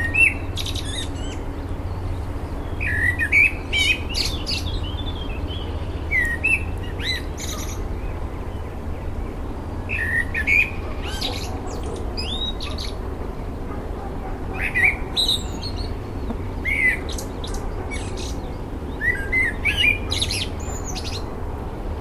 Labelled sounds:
Common Blackbird (Turdus merula)
- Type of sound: song